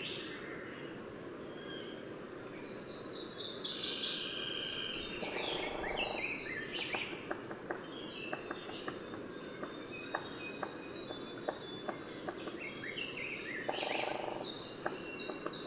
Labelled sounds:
Hairy Woodpecker (Leuconotopicus villosus)
- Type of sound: call